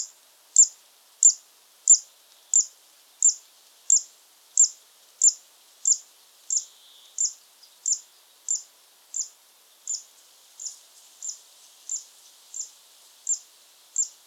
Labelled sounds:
Zitting Cisticola (Cisticola juncidis)
- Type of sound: song